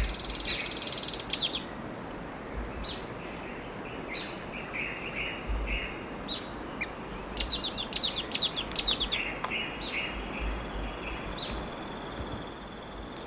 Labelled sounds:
Streak-capped Antwren (Terenura maculata)
- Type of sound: song